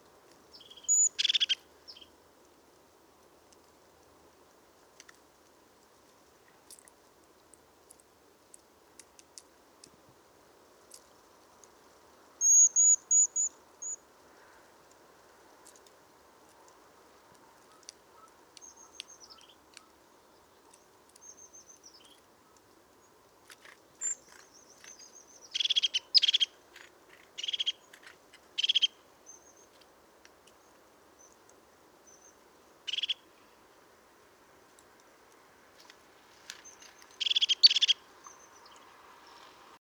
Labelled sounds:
European Crested Tit (Lophophanes cristatus)
- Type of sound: call